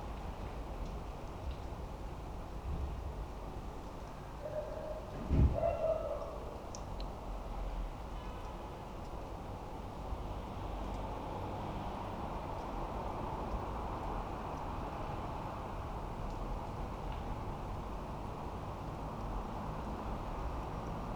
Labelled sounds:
Tawny Owl (Strix aluco)
- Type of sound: song